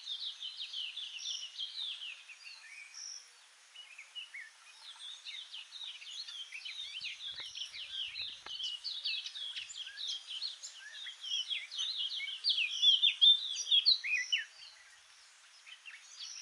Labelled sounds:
Northern Yellow White-eye (Zosterops senegalensis)